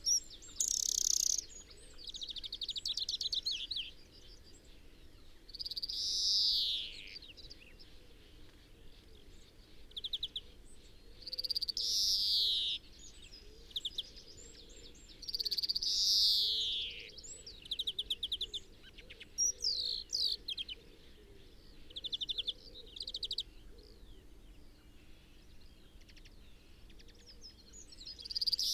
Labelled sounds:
European Greenfinch (Chloris chloris)